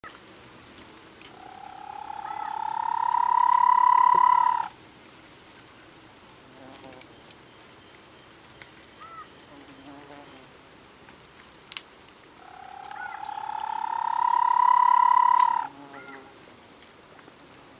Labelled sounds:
White-breasted Tapaculo (Eleoscytalopus indigoticus)
- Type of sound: song
- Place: Baía de Guaratuba. Rio São João, Brazil
- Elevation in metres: 0
- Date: 2002-08-28 11:38
- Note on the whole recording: bird in undergrowth beside trail through restinga scrub